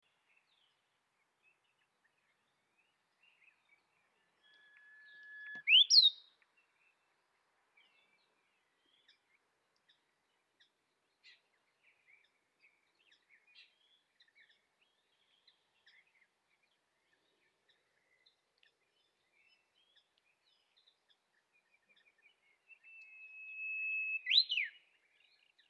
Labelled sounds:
Brown-flanked Bush Warbler (Horornis fortipes)
- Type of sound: song
- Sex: male
- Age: adult
- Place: Haiwan Forest Park, Fengxian, Shanghai, China
- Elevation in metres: 0
- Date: 2023-04-08 14:24